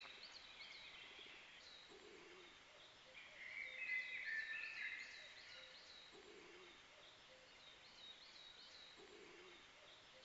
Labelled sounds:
Rock Dove (Columba livia)
- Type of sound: song
- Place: Kilemarskiy rayon, Mari El Republic, Russian Federation
- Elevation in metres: 100
- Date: 2013-04-27 07:00